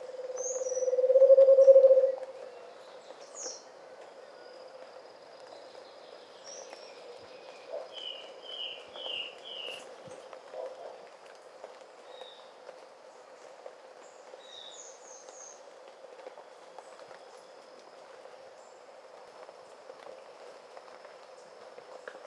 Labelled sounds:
Scaled Antpitta (Grallaria guatimalensis)
- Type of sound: song